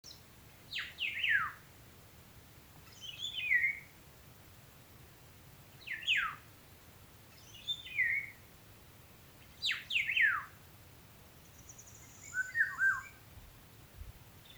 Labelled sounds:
Eurasian Golden Oriole (Oriolus oriolus)
- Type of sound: call, song
- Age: juvenile
- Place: Castelo Rodrigo, Figueira de Castelo Rodrigo, Guarda, Portugal
- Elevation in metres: 650
- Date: 2018-07-08 10:30